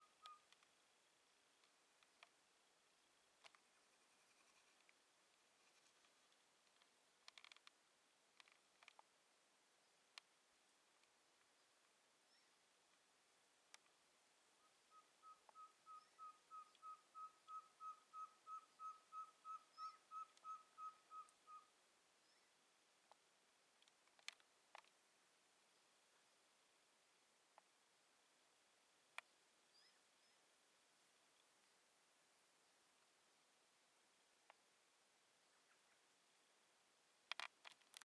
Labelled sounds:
Andean Pygmy Owl (Glaucidium jardinii)
- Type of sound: song
- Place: Puerta de Rayo, Subachoque, Cundinamarca, Colombia
- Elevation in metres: 3100
- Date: 2019-01-06 14:00
- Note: Visto y escuchado en Bosque Alto-andino, asediado por colibries